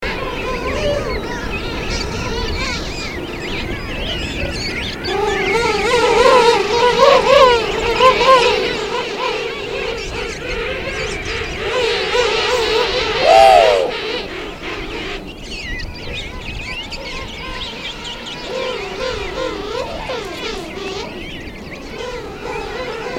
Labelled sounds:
King Penguin (Aptenodytes patagonicus)
- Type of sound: begging call, call
- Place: Fortuna Bay, Antarctica
- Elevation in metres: 0
- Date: 2015-12-24 13:30